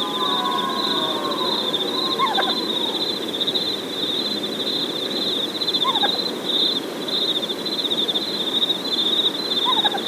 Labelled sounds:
Western Screech Owl (Megascops kennicottii)